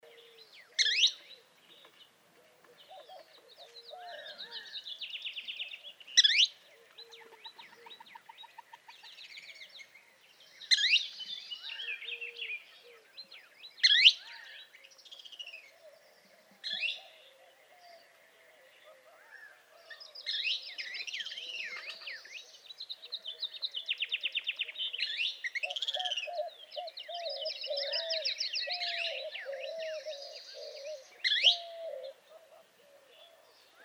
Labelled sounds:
Thick-billed Kingbird (Tyrannus crassirostris)
- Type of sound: call
- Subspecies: pompalis
- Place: Portal, Arizona, United States
- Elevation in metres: 1400
- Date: 2015-05-23 06:39
- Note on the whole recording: pair, recently returned, in nest construction phase, interacting with long "trills" (e.g., after 1:27) around nest tree; 1st recording on this date, same pair as on other dates this year